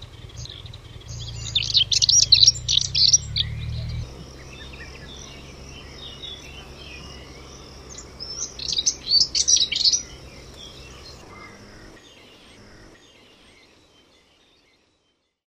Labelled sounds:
Moltoni's Warbler (Curruca subalpina)
- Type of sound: song